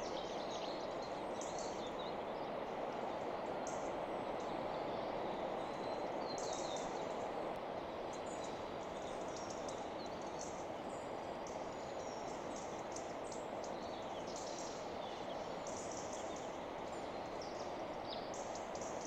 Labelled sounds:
Cetti's Warbler (Cettia cetti)
- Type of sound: song